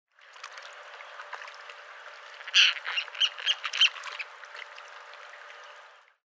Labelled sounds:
Roseate Tern (Sterna dougallii)
- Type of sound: flight call
- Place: Marathon, Monroe, Florida, United States
- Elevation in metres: 0
- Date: 2013-06-13 12:41
- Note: bird flying over water